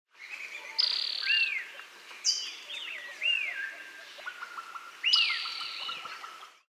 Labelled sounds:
Tufted Tit-Tyrant (Anairetes parulus)